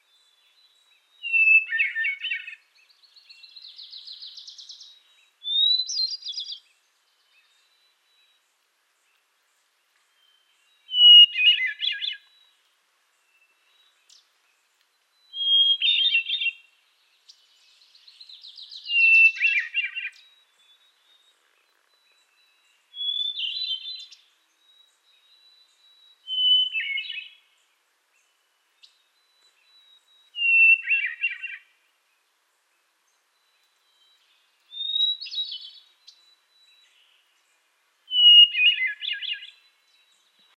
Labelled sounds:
Hermit Thrush (Catharus guttatus)
- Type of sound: song